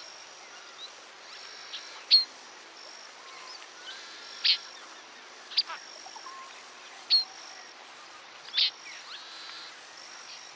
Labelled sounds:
Red-breasted Blackbird (Leistes militaris)